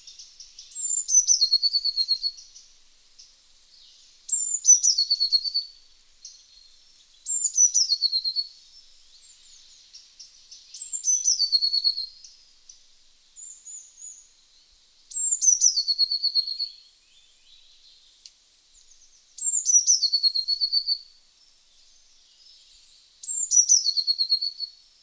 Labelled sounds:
Eurasian Blue Tit (Cyanistes caeruleus)
- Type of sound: song
- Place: Fontaine-le-Comte, Vienne, Nouvelle-Aquitaine, France
- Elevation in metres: 140
- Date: 2022-01-08 08:33
- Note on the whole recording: Zoom F6, ,32 bits float, NTG4+, Blimp Rode